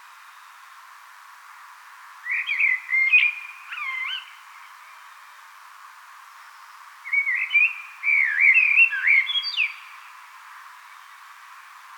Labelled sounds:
Common Blackbird (Turdus merula)
- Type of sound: song